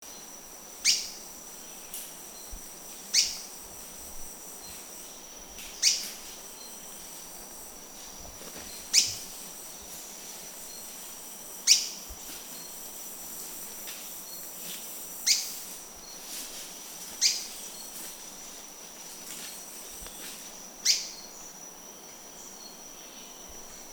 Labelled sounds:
White-throated Spadebill (Platyrinchus mystaceus)
- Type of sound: call
- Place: Itanagra, Bahia, Brazil
- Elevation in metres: 50
- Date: 2014-03-26 06:00